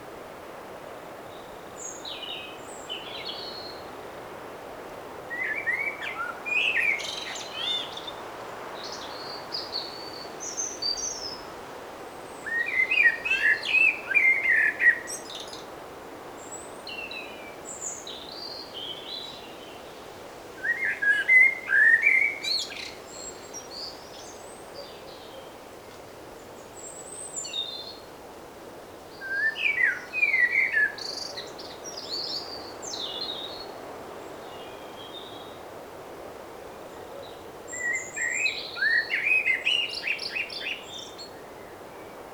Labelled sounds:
Common Blackbird (Turdus merula)
- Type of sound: song